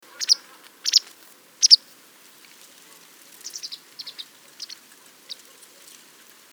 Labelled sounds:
White Wagtail (Motacilla alba)
- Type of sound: flight call
- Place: Gmina Karczew (near Brzezinka), Otwock County, Masovian Voivodeship, Poland
- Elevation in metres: 80
- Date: 2013-10-19 15:50